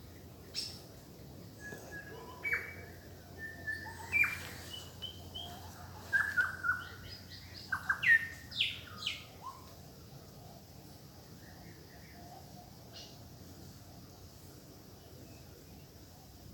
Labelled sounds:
Arafura Shrikethrush (Colluricincla megarhyncha)
- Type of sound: song
- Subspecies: parvula
- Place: Moth Block (Casuarina Coastal Reserve Land Care Group) (near Tiwi), Darwin Municipality, Northern Territory, Australia
- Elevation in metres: 10
- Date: 2021-11-20 07:25